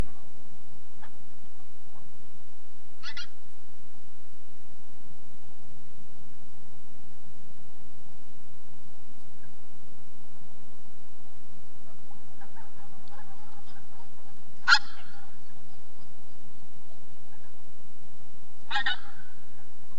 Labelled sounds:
Pink-footed Goose (Anser brachyrhynchus)
- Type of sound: nocturnal flight call
- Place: Ballyvoge, Cork, County Cork, Ireland
- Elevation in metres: 50
- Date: 2021-10-21 03:00